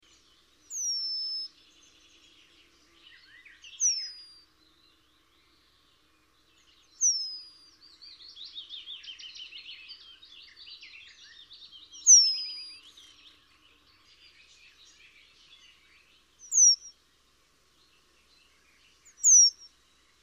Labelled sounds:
Eurasian Penduline Tit (Remiz pendulinus)
- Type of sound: call
- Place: Petgärde träsk, Öland, Sweden
- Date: 2006-05-28